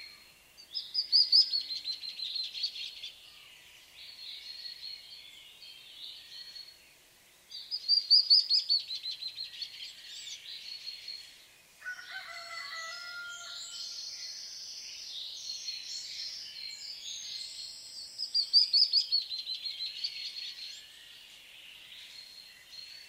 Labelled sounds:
Willow Warbler (Phylloscopus trochilus)